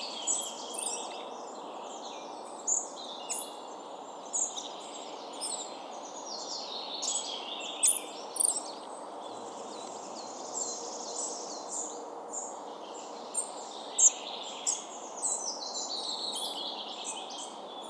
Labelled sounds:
Spotted Flycatcher (Muscicapa striata)
- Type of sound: call
- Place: Stora Tuvan, Umeå, Västerbottens län, Sweden
- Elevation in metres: 0
- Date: 2017-05-22 07:00